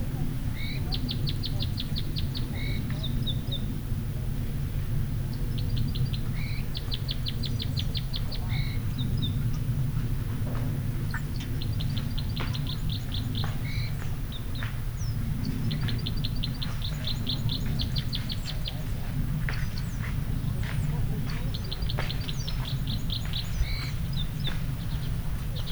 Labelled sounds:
Red Crossbill (Loxia curvirostra)
- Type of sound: song
- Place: Torbiera delle Viote, Provincia autonoma di Trento, Trentino-Alto Adige, Italy
- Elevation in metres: 1600
- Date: 2023-02-17 12:20